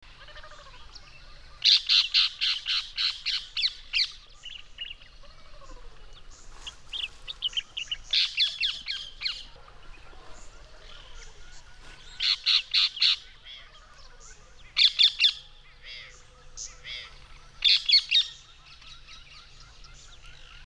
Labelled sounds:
Rose-ringed Parakeet (Psittacula krameri)
- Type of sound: call
- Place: Foundiougne, Fatick, Senegal
- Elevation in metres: 0
- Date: 2007-02-03 07:30